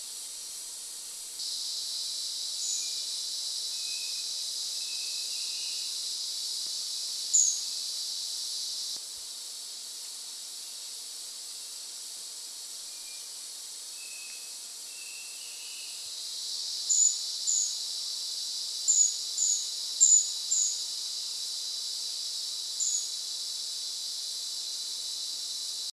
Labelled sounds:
Guadalcanal Dwarf Kingfisher (Ceyx nigromaxilla)
- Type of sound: call